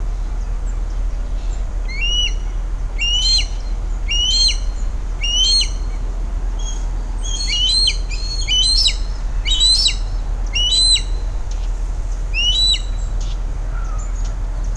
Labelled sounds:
Harris's Hawk (Parabuteo unicinctus)
- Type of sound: call
- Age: juvenile
- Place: Cartagena, San Antonio Province, Valparaíso, Chile
- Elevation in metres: 10
- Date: 2024-02-27 08:30
- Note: The Hawks where perched on the backside of a eucalyptus tree from where i was standing, so i couldn't see them, i normalized the audio without any other modification. they called for about 5 minutes